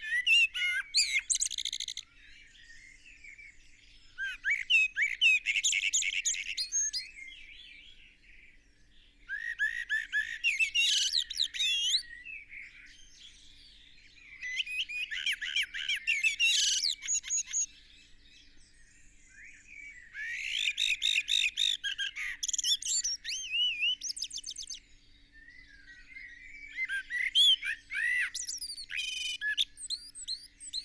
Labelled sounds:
Common Blackbird (Turdus merula)
- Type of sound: song